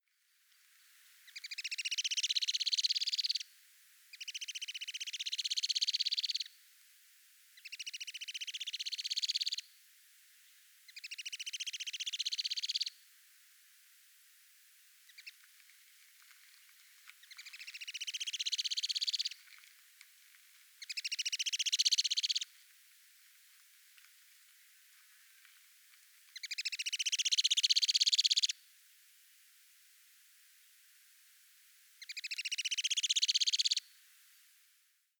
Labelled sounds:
Cordilleran Canastero (Asthenes modesta)
- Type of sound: song
- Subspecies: australis
- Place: Caracoles de Villavicencio, Las Heras, Mendoza, Argentina
- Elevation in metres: 2200
- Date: 2018-09-17 11:30
- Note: The bird perched on a stick near me and sang loudly